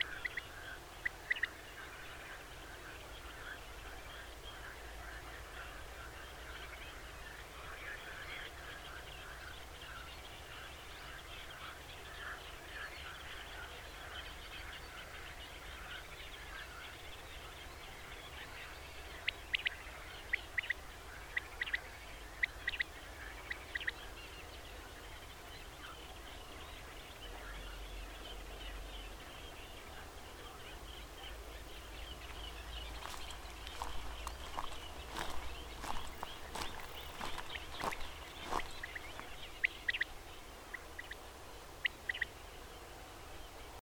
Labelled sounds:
Common Quail (Coturnix coturnix)
- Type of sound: song night